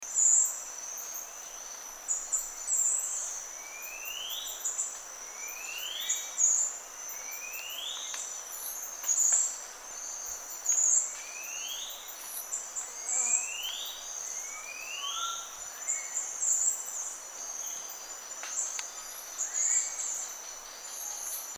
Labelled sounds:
Finsch's Pygmy Parrot (Micropsitta finschii)
- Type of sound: call
- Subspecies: nanina
- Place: Mt Austen, Guadalcanal, Solomon Islands
- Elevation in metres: 380
- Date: 2015-09-20 08:09